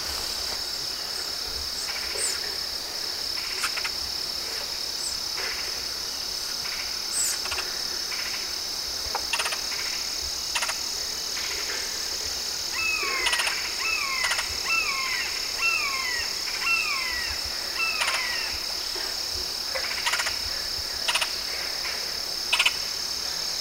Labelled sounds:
Red-headed Woodpecker (Melanerpes erythrocephalus)